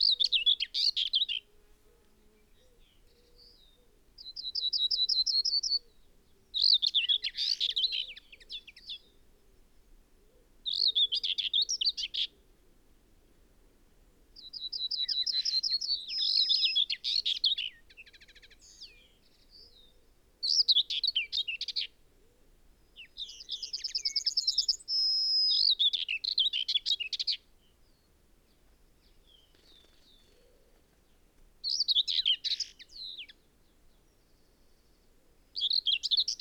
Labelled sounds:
Common Whitethroat (Curruca communis)
- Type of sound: song